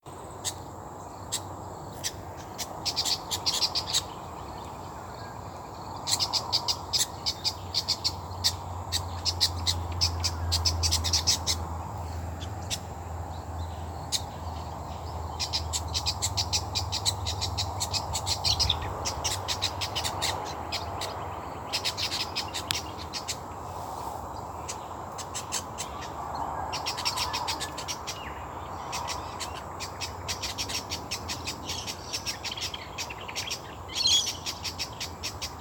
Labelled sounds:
Brown Honeyeater (Lichmera indistincta)
- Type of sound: call
- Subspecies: ocularis
- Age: adult
- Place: Aspley, Brisbane City, Queensland, Australia
- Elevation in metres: 30
- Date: 2020-11-19 05:46
- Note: scolding calls